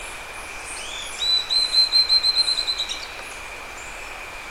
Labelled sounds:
Barred Becard (Pachyramphus versicolor)
- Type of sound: song
- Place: El Morro road, Merida, Venezuela
- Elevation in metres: 2000
- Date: 2000-07-29 09:00
- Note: ID certainty 100%. (Archiv. tape 113 side B track 47 seq. C)